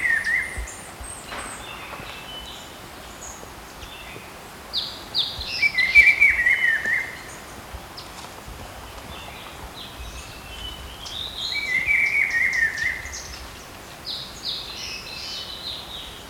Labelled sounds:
Black-billed Peppershrike (Cyclarhis nigrirostris)
- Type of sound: song